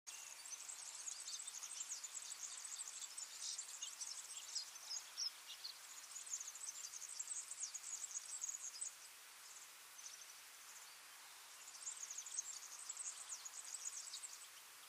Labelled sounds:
European Serin (Serinus serinus)
- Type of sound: call, song
- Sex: male
- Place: corredor del guadaíra, sevilla, andalucía, Spain
- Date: 2015-11-20
- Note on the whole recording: Varios machos cantando. Un pequeño río con vegetación riparia principalmente de tarays y algún pequeño fragmento de bosque galería. Más lejos del cauce todo está bastante degradado con las obras de una nueva carretera pendientes, cultivos, eriales y ganado ovino y equino